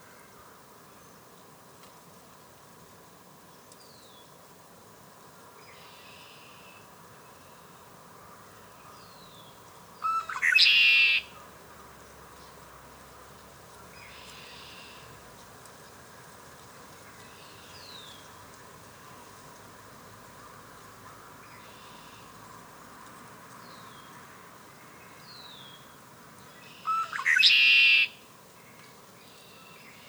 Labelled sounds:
Red-winged Blackbird (Agelaius phoeniceus)
- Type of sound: call